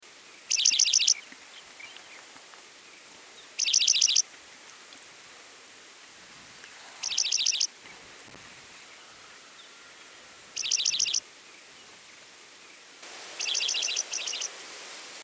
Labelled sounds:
African Pipit (Anthus cinnamomeus)
- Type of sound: display flight
- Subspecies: rufuloides
- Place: Wakkerstroom "Lark Loop", Pixley Ka Seme Local Municipality, Eastvaal District Council, Mpumalanga, South Africa
- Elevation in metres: 1900
- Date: 2019-11-02 13:30